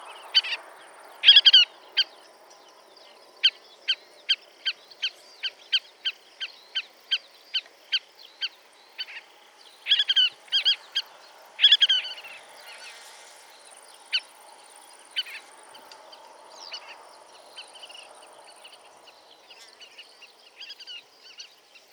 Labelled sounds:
Collared Pratincole (Glareola pratincola)
- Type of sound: call, flight call, song
- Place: Arles, Bouches-du-Rhône, Provence-Alpes-Côte d'Azur, France
- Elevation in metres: 0
- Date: 2017-07-09 16:00